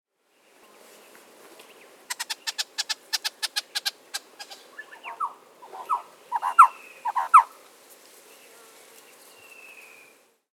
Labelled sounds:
Yellow-throated Honeyeater (Nesoptilotis flavicollis)
- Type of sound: call, song
- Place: Lune River, Huon Valley Council, Tasmania, Australia
- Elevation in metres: 50
- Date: 2020-11-17 11:00